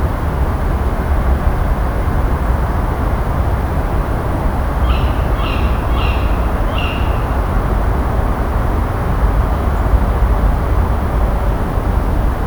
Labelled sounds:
Tawny Owl (Strix aluco)
- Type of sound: call